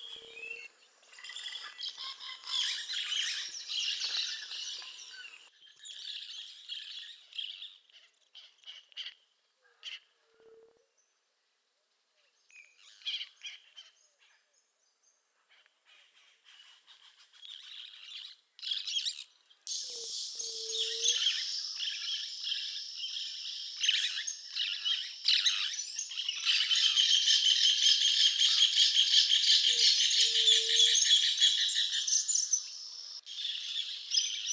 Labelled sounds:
Boat-billed Flycatcher (Megarynchus pitangua)
- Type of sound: call